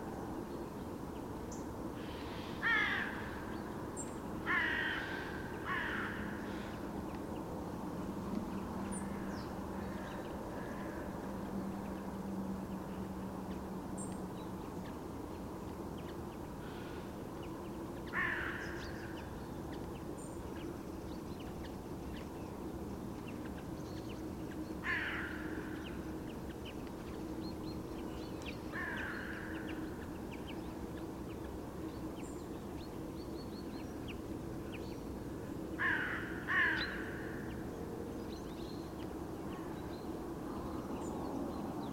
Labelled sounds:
Carrion Crow (Corvus corone)
- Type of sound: flight call